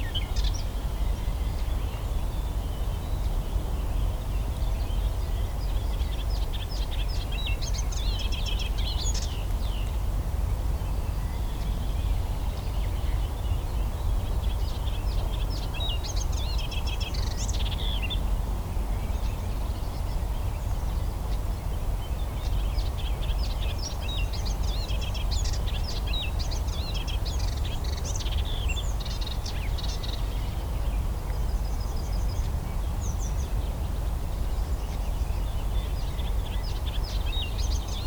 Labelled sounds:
Melodious Warbler (Hippolais polyglotta)
- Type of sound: song